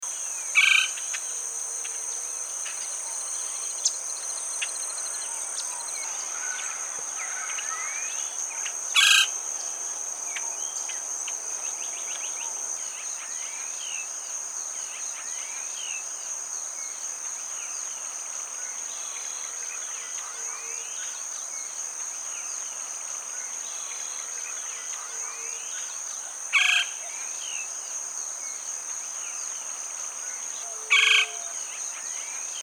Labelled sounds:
Gila Woodpecker (Melanerpes uropygialis)
- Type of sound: call
- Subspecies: uropygialis
- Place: Cocodrilario de San Blas, Nayarit, Mexico
- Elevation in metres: 20
- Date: 2015-04-11 07:31
- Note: Same bird as XC351561